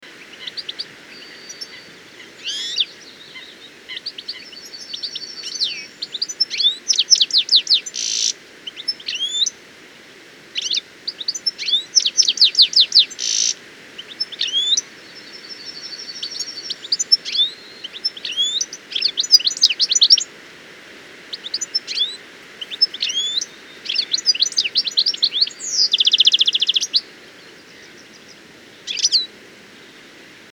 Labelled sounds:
European Goldfinch (Carduelis carduelis)
- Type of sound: song
- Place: Hornborgarsjön, Västergötland, Sweden
- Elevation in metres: 120
- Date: 2011-05-09 18:44